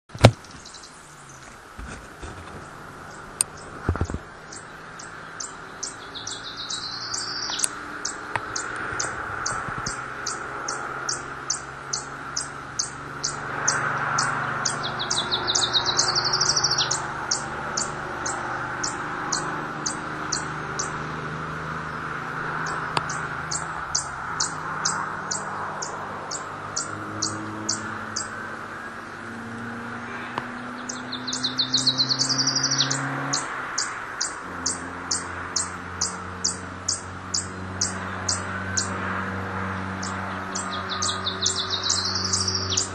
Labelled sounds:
Sparkling Violetear (Colibri coruscans)
- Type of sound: song
- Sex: male
- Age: adult
- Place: Santa Barbara, Zipaquirá, Cundinamarca, Colombia
- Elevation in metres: 3200
- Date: 2014-07-16 07:30